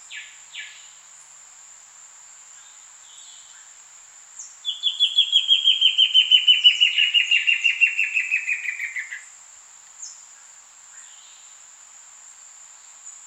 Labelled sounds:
Ash-breasted Antbird (Myrmoborus lugubris)
- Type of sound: song